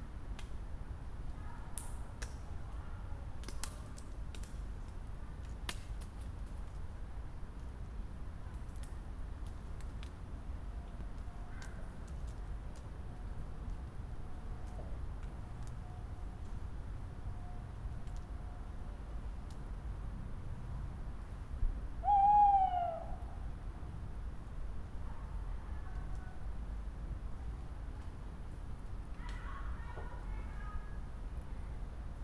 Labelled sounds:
Tawny Owl (Strix aluco)
- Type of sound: song